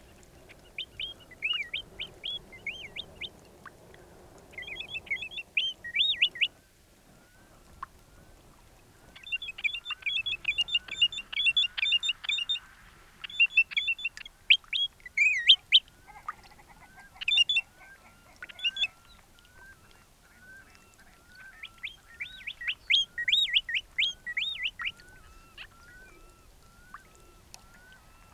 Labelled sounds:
American Golden Plover (Pluvialis dominica)
- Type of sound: song